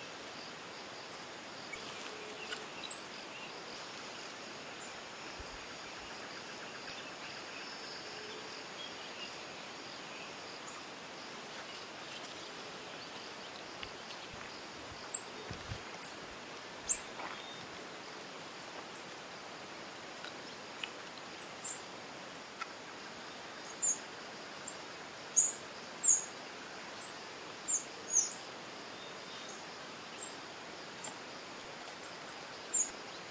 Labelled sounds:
Saffron-billed Sparrow (Arremon flavirostris)
- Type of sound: call